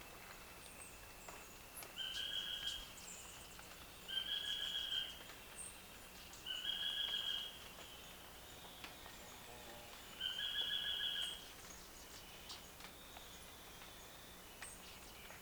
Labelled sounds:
Narino Tapaculo (Scytalopus vicinior)
- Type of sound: call
- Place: Reserva Natural Cerro El Ingles, Valle del Cauca, Colombia
- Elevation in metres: 2100
- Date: 2011-03-11 06:10